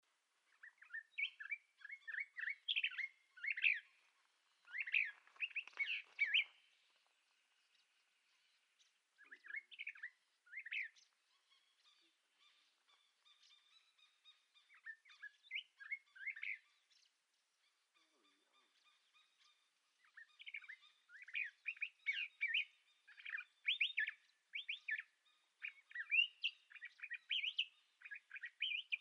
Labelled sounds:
Curve-billed Thrasher (Toxostoma curvirostre)
- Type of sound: song
- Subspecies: maculatum
- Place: Alamos, Sonora, Mexico
- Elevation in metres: 500
- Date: 2014-12-21 07:28